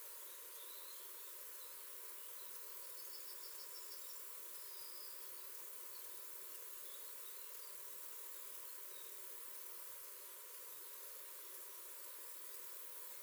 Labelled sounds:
Eurasian Blackcap (Sylvia atricapilla)
- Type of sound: song